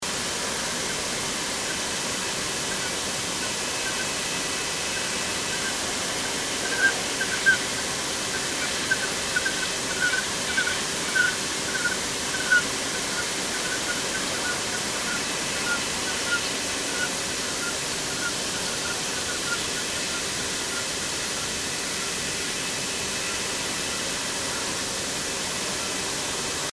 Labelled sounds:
Common Scoter (Melanitta nigra)
- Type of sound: nocturnal flight call
- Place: Solberga, Sweden
- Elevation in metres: 40
- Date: 2021-04-30 00:11